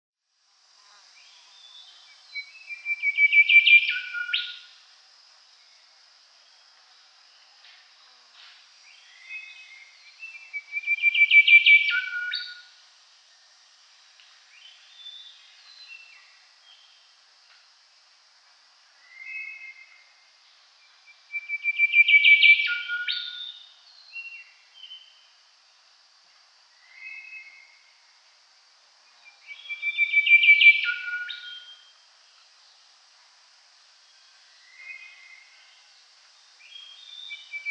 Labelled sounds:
Mangrove Whistler (Pachycephala cinerea)
- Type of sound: song
- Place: Kalatang, South Andaman County, Andaman and Nicobar Islands, India
- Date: 2017-04-24 9:00